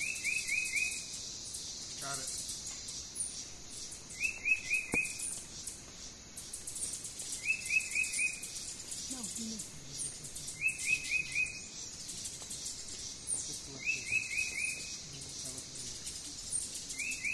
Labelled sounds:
Yellow-browed Shrike-Vireo (Vireolanius eximius)
- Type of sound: song